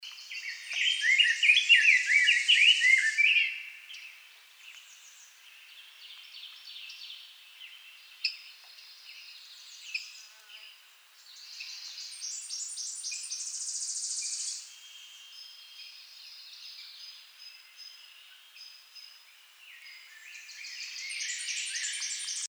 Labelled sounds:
Rose-breasted Grosbeak (Pheucticus ludovicianus)
- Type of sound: call, song
- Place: Beaver Lake Recreation Site, Liard Highway Km 10, British Columbia, Canada
- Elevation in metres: 550
- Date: 2014-06-15 04:05
- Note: constantly on the move, one song at a time if I was lucky 3rd recording of this individual (all recordings of this species at this spot probably of the same individual (or pair)